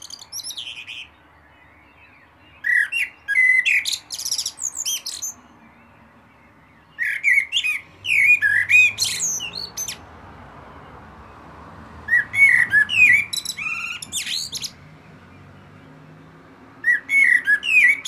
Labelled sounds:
Common Blackbird (Turdus merula)
- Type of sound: song